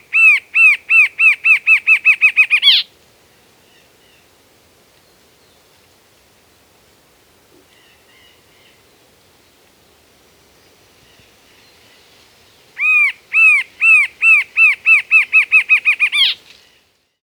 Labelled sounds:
Rufous-winged Antshrike (Thamnophilus torquatus)
- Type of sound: song